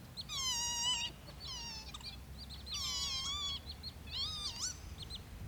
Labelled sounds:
Northern Lapwing (Vanellus vanellus)
- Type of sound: flight call
- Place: Gmina Krzywiń (near Jerka), Kościan County, Greater Poland Voivodeship, Poland
- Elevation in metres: 70
- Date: 2021-08-10 10:26